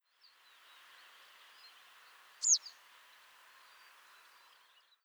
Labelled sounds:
Citrine Wagtail (Motacilla citreola)
- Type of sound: flight call
- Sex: male
- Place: Aardlapalu, Kastre Rural Municipality, Tartu maakond, Estonia
- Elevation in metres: 30
- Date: 2021-05-06 08:30